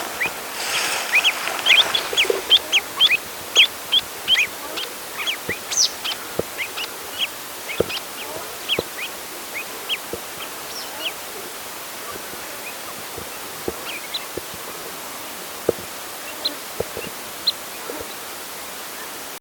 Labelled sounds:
Marsh Sandpiper (Tringa stagnatilis)
- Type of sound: call
- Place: Ikh Tashgay, Dornod, Mongolia
- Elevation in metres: 700
- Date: 2019-07-22 10:00
- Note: Red-necked Stint in the background